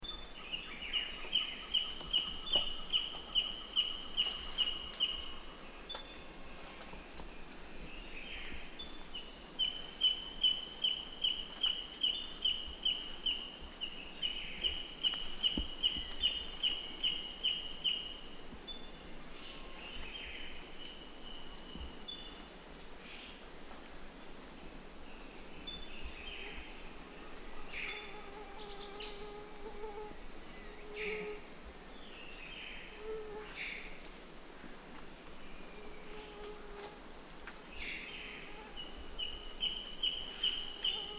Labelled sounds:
Bamboo Antshrike (Cymbilaimus sanctaemariae)
- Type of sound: song
- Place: Parque estadual Chandless, State of Acre, Brazil
- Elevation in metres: 180
- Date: 2019-05-06 09:30